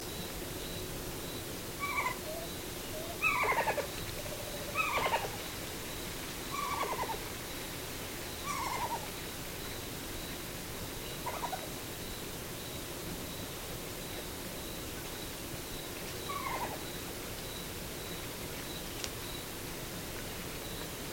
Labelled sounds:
Western Screech Owl (Megascops kennicottii)
- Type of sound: begging call
- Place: Rubio Canyon, Altadena, San Gabriel Mountains, Los Angeles County, California, United States
- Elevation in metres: 550
- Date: 2016-04-27 20:07